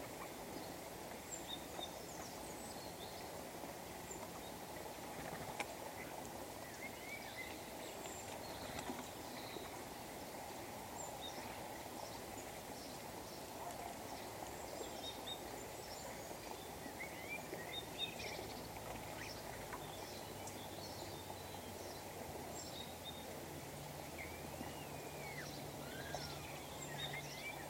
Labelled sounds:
Common Starling (Sturnus vulgaris)